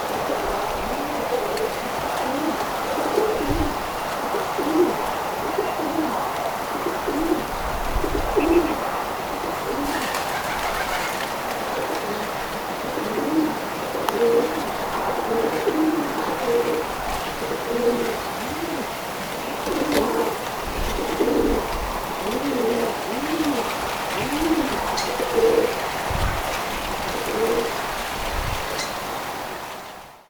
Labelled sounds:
Rock Dove (Columba livia)
- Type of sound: song